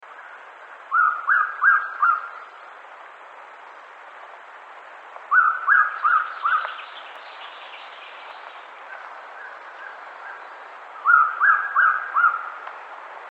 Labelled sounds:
Coquerel's Coua (Coua coquereli)
- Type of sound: call
- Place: Ampijoroa Station, Ankarafonsika NP, Mahajanga Prov., Madagascar
- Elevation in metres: 120
- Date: 2010-11-22 10:43